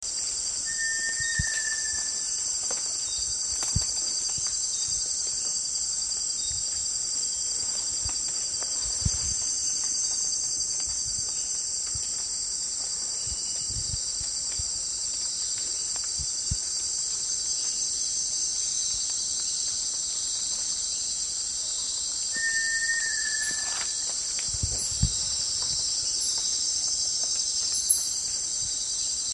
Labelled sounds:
Little Tinamou (Crypturellus soui)
- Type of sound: song
- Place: Sani lodge, Napo, Ecuador
- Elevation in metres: 200
- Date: 2006-11-28 7:00